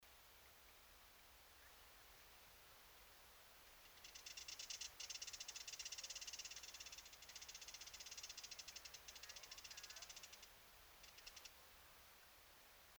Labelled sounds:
Sardinian Warbler (Curruca melanocephala)
- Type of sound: alarm call
- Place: ruta del agua, guillena, sevilla, andalucía, Spain
- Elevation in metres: 70
- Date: 2017-12-07
- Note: Paisaje sonoro grabado en una zona de monte mediterráneo escarpado y poco denso